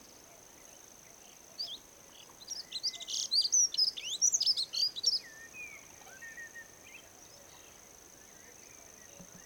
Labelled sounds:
Dunnock (Prunella modularis)
- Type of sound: song
- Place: Noyelles-sur-Mer, Somme, Hauts-de-France, France
- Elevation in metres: 0
- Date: 2017-04-28 19:00
- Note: ZOOMH5, HP Filter 400Hz - 6dB